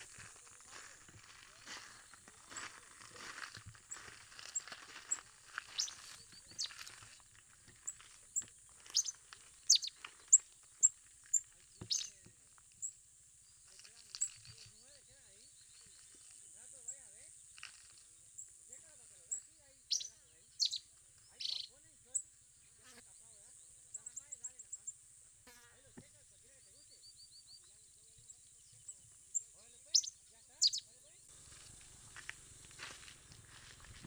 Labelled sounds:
Botteri's Sparrow (Peucaea botterii)